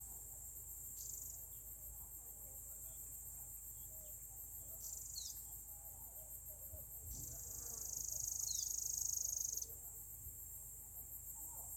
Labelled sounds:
Grey Penduline Tit (Anthoscopus caroli)
- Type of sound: call
- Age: adult
- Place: Makundusi, Serengeti, Mara Region, Tanzania
- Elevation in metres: 1400
- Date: 2021-05-12 16:30